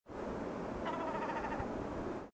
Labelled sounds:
Yellow-legged Gull (Larus michahellis)
- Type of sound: song
- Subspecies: atlantis
- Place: Montaña Clara, Lanzarote, Las Palmas, Canary Islands, Spain
- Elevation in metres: 200
- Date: 2020-01-31 05:00